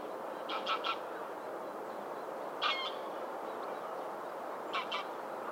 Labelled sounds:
Greylag Goose (Anser anser)
- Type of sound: call
- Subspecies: anser
- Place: Natuurgebied Willeskop. (near Oudewater), Oudewater, Utrecht, Netherlands
- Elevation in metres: 0
- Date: 2019-11-09 09:00